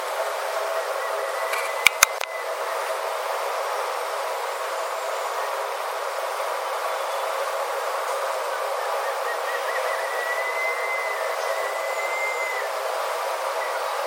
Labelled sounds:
Mountain Serpent Eagle (Spilornis kinabaluensis)
- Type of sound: flight call
- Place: Mount Kinabalu power station, Sabah, Borneo, Malaysia
- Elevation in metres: 1900
- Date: 2012-11-13 10:17
- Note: only one bird seen in flight, but apparently two vocalizing